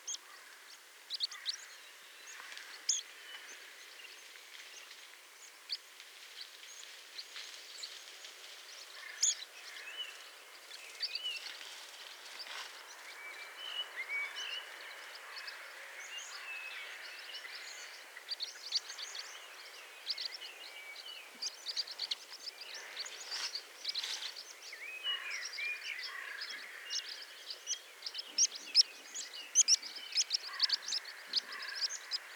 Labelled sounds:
Meadow Pipit (Anthus pratensis)
- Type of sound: call, flight call
- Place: Rogliano, Haute-Corse, Corse, France
- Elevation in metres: 0
- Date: 2019-04-12 07:00